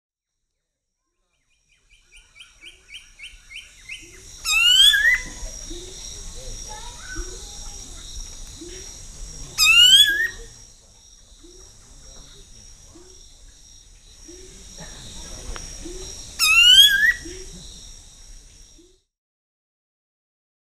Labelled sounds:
Clay-colored Thrush (Turdus grayi)
- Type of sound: call
- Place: Bocana de Puriscal, San José, Costa Rica
- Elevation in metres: 650
- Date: 2019-04-04 16:30